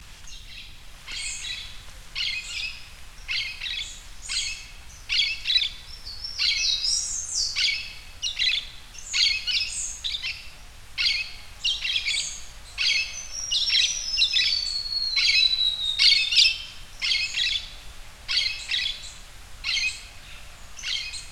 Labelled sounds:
Pileated Parrot (Pionopsitta pileata)
- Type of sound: call
- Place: Sao Francisco de Paula, Rio Grande do Sul, Brazil
- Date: 2005-08-05 08:15
- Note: ID certainty 90%. (Archiv. tape 380 side B track 21 seq. C)